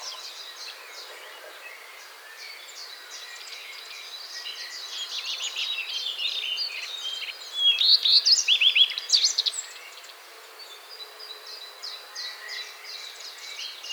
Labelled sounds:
Common Redstart (Phoenicurus phoenicurus)
- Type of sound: song